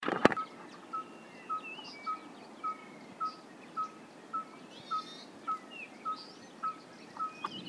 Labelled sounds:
Yellow-fronted Tinkerbird (Pogoniulus chrysoconus)
- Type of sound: call
- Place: Kgaswane Nature Reserve Rustenburg (near Rustenburg), Bojanala, North West, South Africa
- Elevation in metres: 1300
- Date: 2018-09-23 06:30